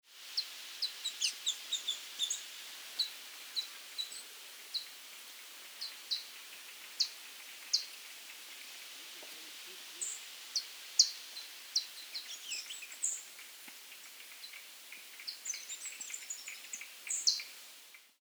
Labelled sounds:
Shelley's Sunbird (Cinnyris shelleyi)
- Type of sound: call
- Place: Muchinga Escarpment SE of Serenje, Central Province, Zambia
- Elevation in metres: 950
- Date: 2020-05-16